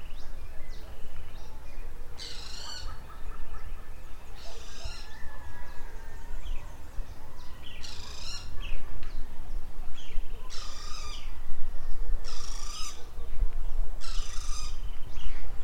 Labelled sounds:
Boat-billed Flycatcher (Megarynchus pitangua)